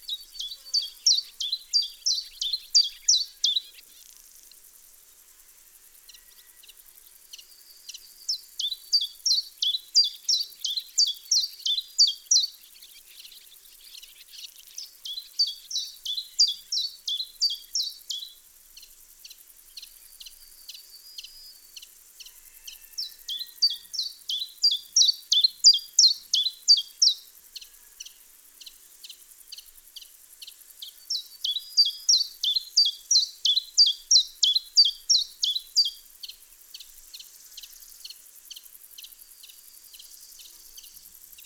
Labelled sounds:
Common Chiffchaff (Phylloscopus collybita)
- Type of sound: song